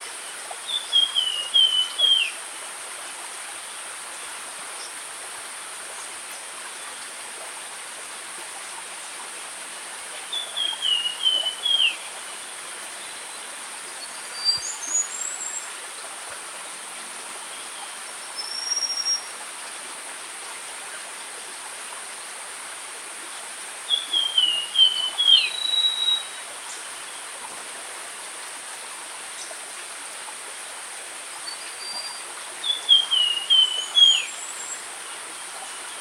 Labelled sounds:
Javan Fulvetta (Alcippe pyrrhoptera)
- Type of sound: song
- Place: Gede Pangrango National Park, West Java Province, Java, Indonesia
- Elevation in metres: 1900
- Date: 2009-08-22 06:53